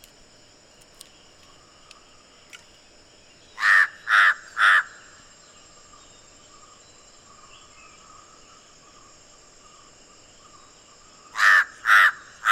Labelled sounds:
Large-billed Crow (Corvus macrorhynchos)
- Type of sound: call